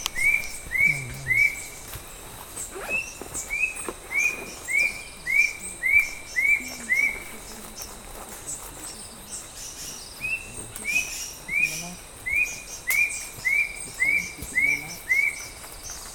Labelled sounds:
Rusty-breasted Cuckoo (Cacomantis sepulcralis)
- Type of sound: song
- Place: Lake Holon South Cotabato Mindanao, Philippines
- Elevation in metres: 1100
- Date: 2018-05-13 12:00